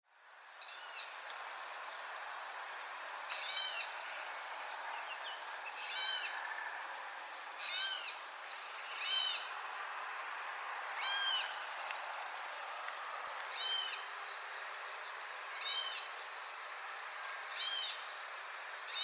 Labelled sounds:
Water Rail (Rallus aquaticus)
- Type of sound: begging call
- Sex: female, male
- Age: adult
- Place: Estuário do Âncora, Caminha, Viana do Castelo, Portugal
- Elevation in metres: 0
- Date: 2023-03-03 10:25